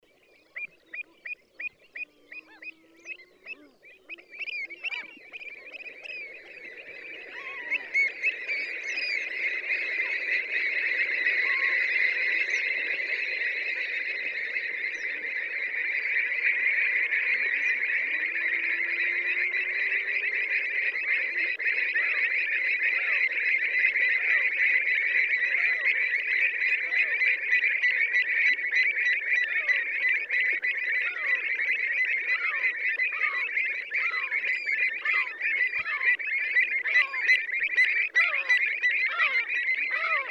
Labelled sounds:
Pied Avocet (Recurvirostra avosetta)
- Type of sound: call
- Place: Zolotaya Niva, Kazakhstan
- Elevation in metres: 167
- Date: 2011-05-09 06:53
- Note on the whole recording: 50 individuals, threatened by Large Gulls